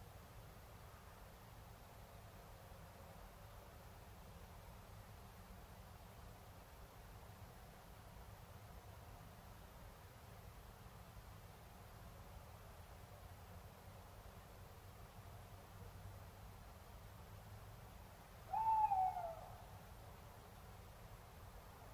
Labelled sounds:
Tawny Owl (Strix aluco)
- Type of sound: song